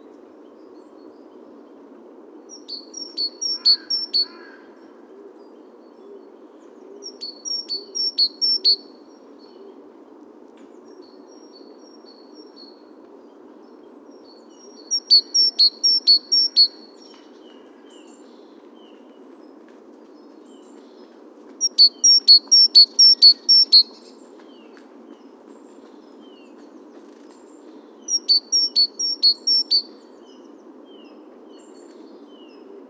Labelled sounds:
Great Tit (Parus major)
- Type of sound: song